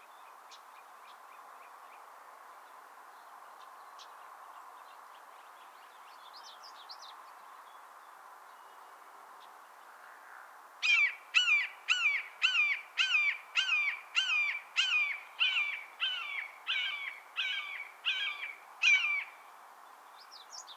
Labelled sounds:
Red-shouldered Hawk (Buteo lineatus)
- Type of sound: call